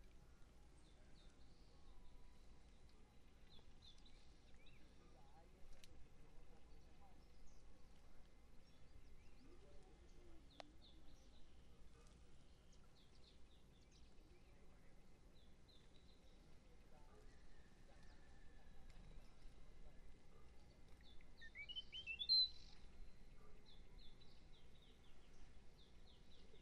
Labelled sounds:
Munchique Wood Wren (Henicorhina negreti)
- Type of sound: call, song
- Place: Montezuma Peak Road, Pueblo Rico, Risaralda, W Andes - Tatama National Park, Colombia
- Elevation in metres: 2600
- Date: 2016-04-10 09:00
- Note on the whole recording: Generally rather low call notes, with a brief snatch of song, from a pair that approached me closely following playback of song